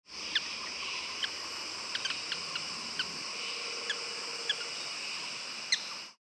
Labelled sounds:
Grey-rumped Treeswift (Hemiprocne longipennis)
- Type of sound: call
- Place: Base of new road to Fraser's Hill. The Gap, Pahang, Malaysia
- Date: 2014-05-28 09:30